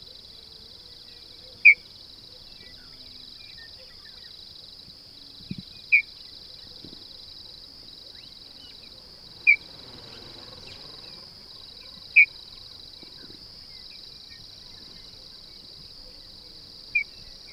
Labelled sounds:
Western Meadowlark (Sturnella neglecta)